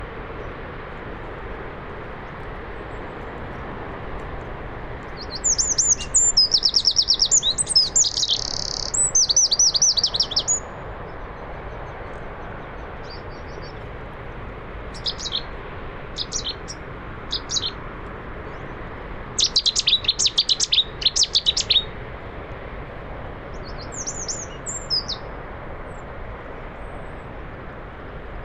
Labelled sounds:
Cetti's Warbler (Cettia cetti)
- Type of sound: call, song
- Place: Cahore Marsh, Ireland
- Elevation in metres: 0
- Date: 2022-03-23 17:00
- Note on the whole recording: Singing bird startled and enticed to sing by a nearby Eurasian wren. This behaviour was repeated and was in fact a useful cue to prepare for follow-on Cetti's warbler song